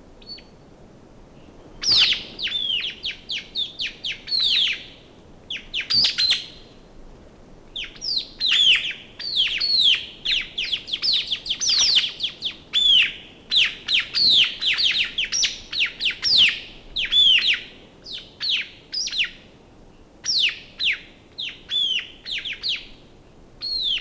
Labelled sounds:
White-capped Tanager (Sericossypha albocristata)
- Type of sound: song